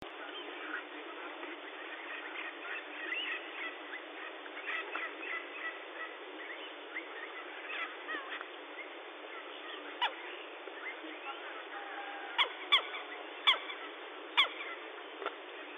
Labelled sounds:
Southern Lapwing (Vanellus chilensis)
- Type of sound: alarm call
- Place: Corregimiento de Cristóbal (near Gamboa), Colon, Colon, Panama
- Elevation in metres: 80
- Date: 2011-10-30 05:32